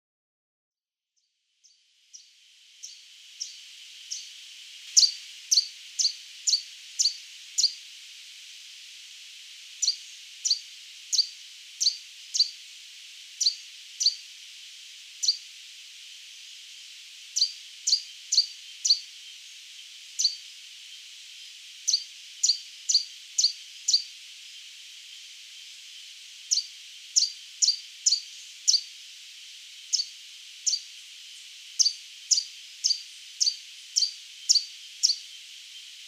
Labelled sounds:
Brown Violetear (Colibri delphinae)
- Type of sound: song
- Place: Reserva Natural Bellavista, Ambala, Ibagué, Tolima, Colombia
- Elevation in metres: 1700
- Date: 2017-06-12 16:56